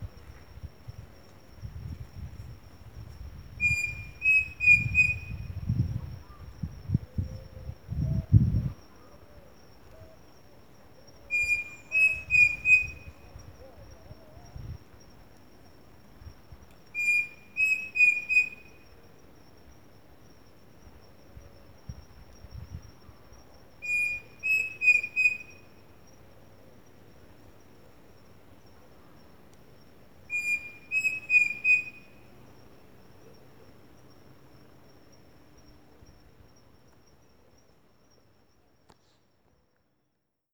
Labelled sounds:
Pavonine Cuckoo (Dromococcyx pavoninus)
- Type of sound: song